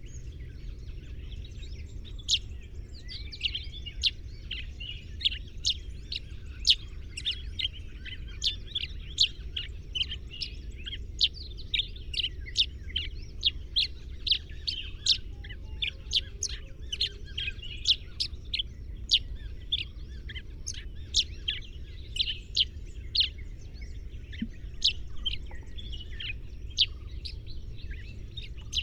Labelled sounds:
Yellow-throated Sparrow (Gymnoris xanthocollis)
- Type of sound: call